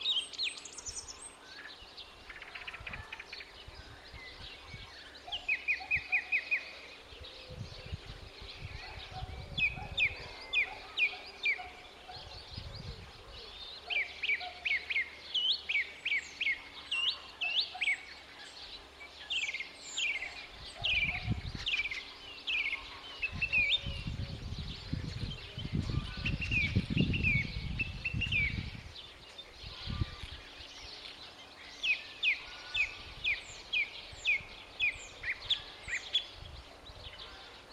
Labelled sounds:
Song Thrush (Turdus philomelos)
- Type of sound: song